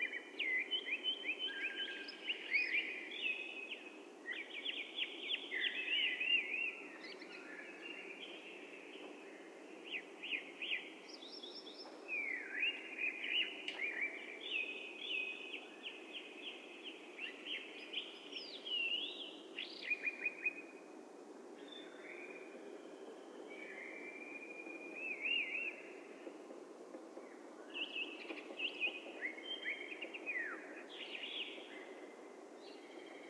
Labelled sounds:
Chinese Blackbird (Turdus mandarinus)
- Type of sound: dawn song